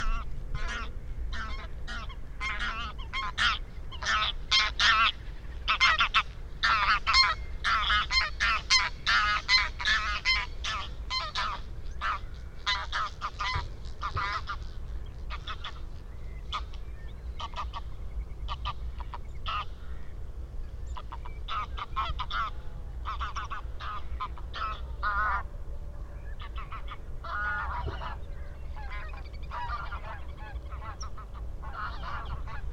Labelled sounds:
Greylag Goose (Anser anser)
- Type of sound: flight call
- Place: Ireland (near Cahore Point), Wexford, County Wexford, Ireland
- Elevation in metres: 10
- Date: 2021-04-27 17:00